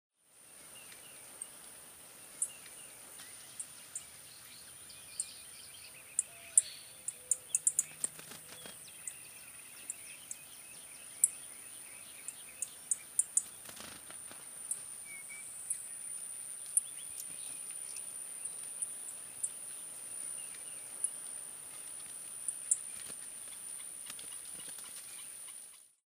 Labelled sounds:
Olive Sparrow (Arremonops rufivirgatus)
- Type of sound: call
- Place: Laguna Atascosa NWR, Cameron Co., Texas, United States
- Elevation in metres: 0
- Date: 2015-05-14 18:38
- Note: moving through trees